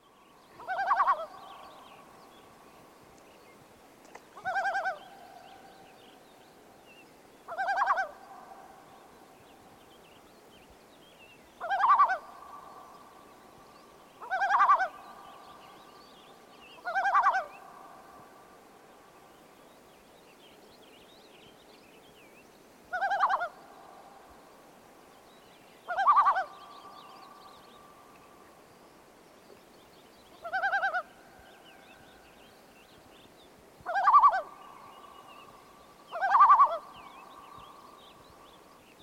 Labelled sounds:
Common Loon (Gavia immer)
- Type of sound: duet
- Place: Squamish-Lillooet A (near Pavilion), Squamish-Lillooet, British Columbia, Canada
- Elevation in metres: 1000
- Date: 1991-06-24 07:00